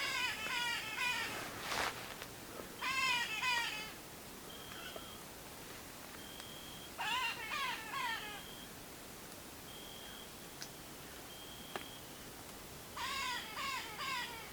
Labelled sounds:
White-capped Parrot (Pionus seniloides)
- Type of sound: song